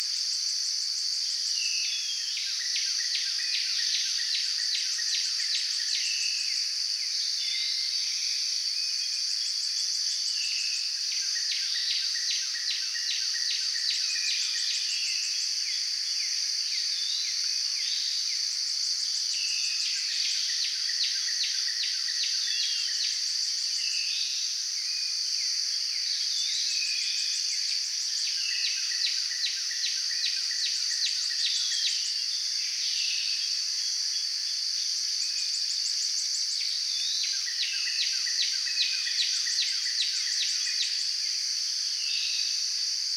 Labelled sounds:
Northern Cardinal (Cardinalis cardinalis)
- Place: Hendrix Habitat - Fairview, Williamson County, Tennessee, United States
- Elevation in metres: 260
- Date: 2020-08-08 05:30